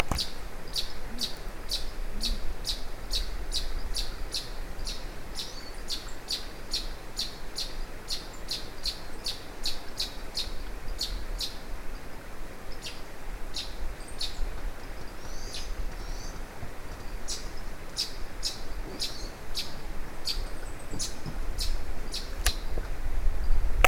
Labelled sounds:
Rufous Wren (Cinnycerthia unirufa)
- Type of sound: song
- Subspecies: unibrunnea
- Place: 2km W of Zunac, Sangay NP, Provincia de Morona Santiago, Ecuador
- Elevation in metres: 2600
- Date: 2016-12-31 09:00